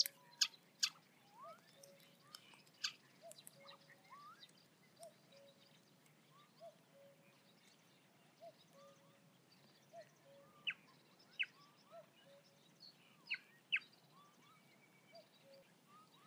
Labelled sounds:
Marsh Warbler (Acrocephalus palustris)
- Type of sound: song
- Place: Oder-Spree (near Storkow (Mark)), Brandenburg, Germany
- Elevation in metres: 40
- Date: 2021-05-29 03:33